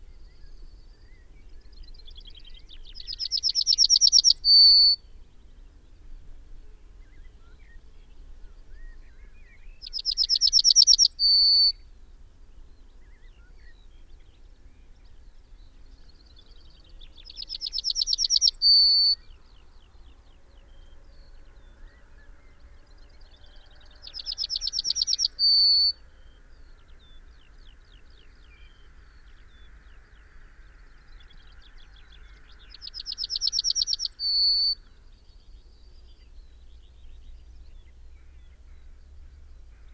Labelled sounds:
Yellowhammer (Emberiza citrinella)
- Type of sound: song